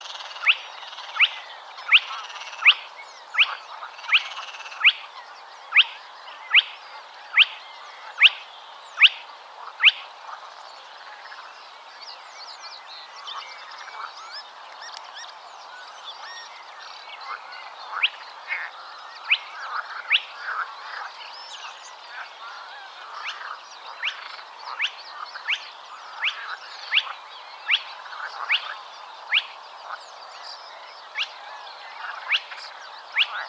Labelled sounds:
Spotted Crake (Porzana porzana)
- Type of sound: song
- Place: Gießen (near Hungen), Gießen, Hessen, Germany
- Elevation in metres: 130
- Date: 2018-05-27 06:30
- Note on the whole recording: 10m distance to the bird, high pass filter